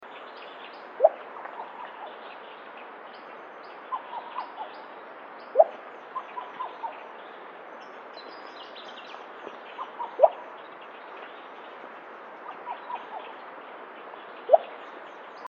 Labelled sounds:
Pitta-like Ground Roller (Atelornis pittoides)
- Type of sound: call
- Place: Ranomafana National Park, Madagascar
- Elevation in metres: 1073
- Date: 2010-11-11 15:55